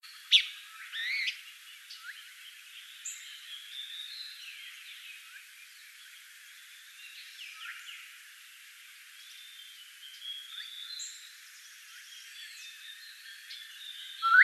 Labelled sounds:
Pacific Elaenia (Myiopagis subplacens)
- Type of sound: call
- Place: Jorupe reserve, east of Macará, Loja, Ecuador
- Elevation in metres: 700
- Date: 2015-01-20 10:30